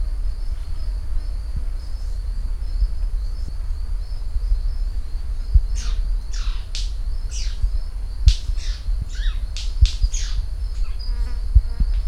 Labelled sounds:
White-bearded Manakin (Manacus manacus)